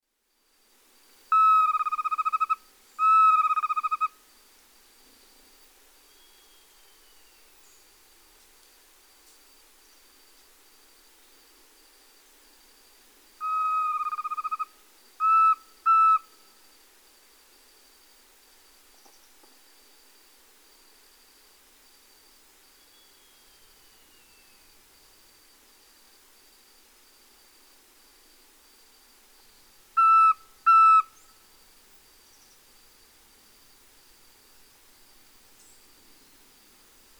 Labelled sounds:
East Brazilian Pygmy Owl (Glaucidium minutissimum)
- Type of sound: song
- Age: adult
- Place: Boa Nova, Bahia, Brazil
- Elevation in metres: 1000
- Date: 2020-07-14 11:30